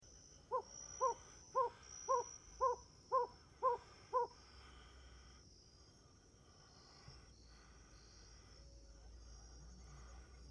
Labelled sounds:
Torotoroka Scops Owl (Otus madagascariensis)
- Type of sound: call
- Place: Hotel Le Paradisier, Toliara, Madagascar
- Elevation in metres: 0
- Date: 2018-09-06 19:00